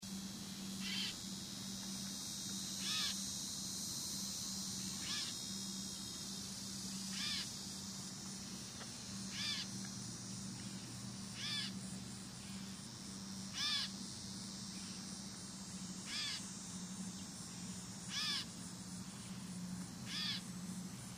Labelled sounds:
Grey Catbird (Dumetella carolinensis)
- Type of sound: cicadas
- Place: Fort Pickens, Escambia County, Florida, United States
- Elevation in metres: 0
- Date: 2021-10-23 12:00
- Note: A second Gray Cat Bird can be heard in the distance. Recording is unedited